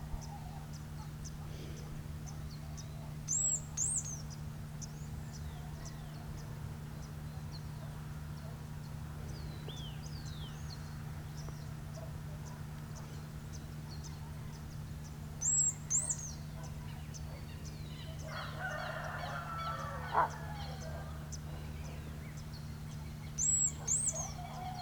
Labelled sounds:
Tawny-rumped Tyrannulet (Phyllomyias uropygialis)
- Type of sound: song